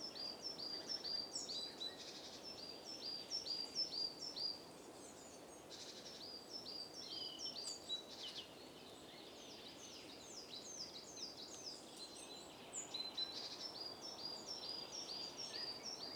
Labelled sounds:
Common Chaffinch (Fringilla coelebs)
- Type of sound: song